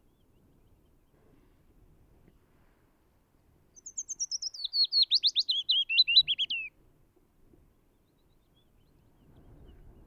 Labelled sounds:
Willow Warbler (Phylloscopus trochilus)
- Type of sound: song